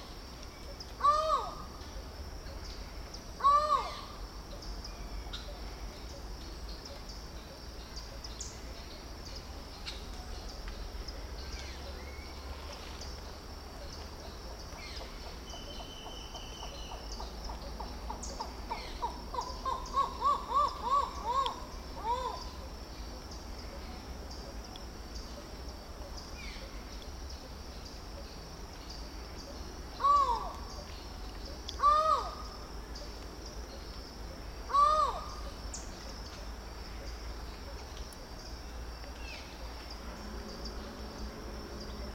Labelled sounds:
Collared Forest Falcon (Micrastur semitorquatus)
- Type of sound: song